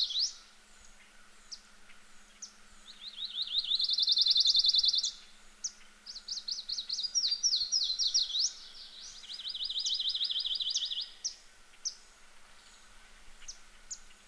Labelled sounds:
Yellow-throated Warbler (Setophaga dominica)